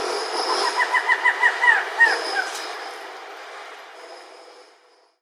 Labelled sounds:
Koepcke's Screech Owl (Megascops koepckeae)
- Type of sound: song
- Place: Hoya de Loja - Campus UTPL, Ecuador
- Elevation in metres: 2100
- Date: 2022-02-22 18:30